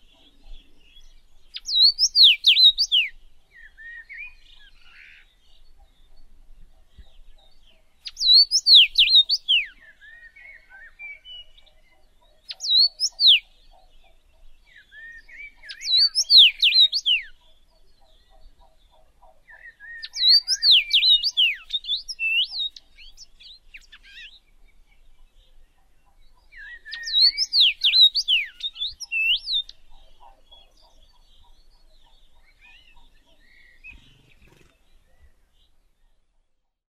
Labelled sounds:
Common Rosefinch (Carpodacus erythrinus)
- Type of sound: song